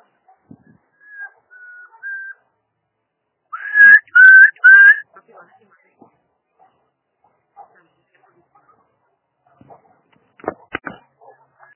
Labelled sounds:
Chestnut-crowned Antpitta (Grallaria ruficapilla)
- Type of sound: call